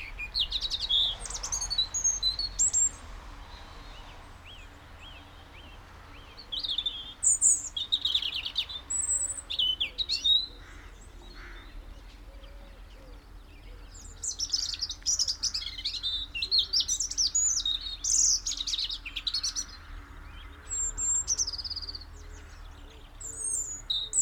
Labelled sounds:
European Robin (Erithacus rubecula)
- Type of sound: song